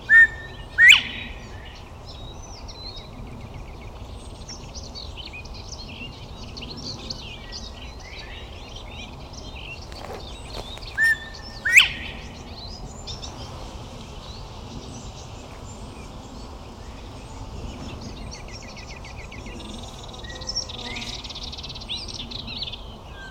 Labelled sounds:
Northern Bobwhite (Colinus virginianus)
- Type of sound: song